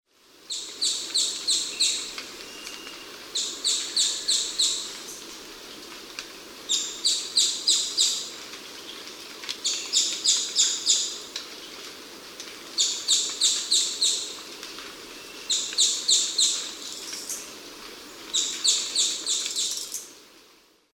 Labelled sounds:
Streak-capped Treehunter (Thripadectes virgaticeps)
- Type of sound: song
- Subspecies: sumaco
- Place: Napo: 'Cabañas San Isidro', 1-2 km SW Cosanga, Ecuador
- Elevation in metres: 2050